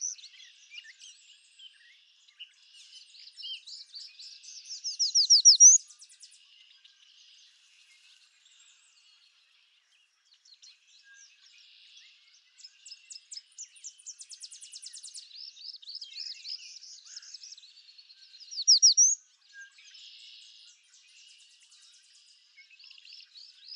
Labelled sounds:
Northern Parula (Setophaga americana)
- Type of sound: song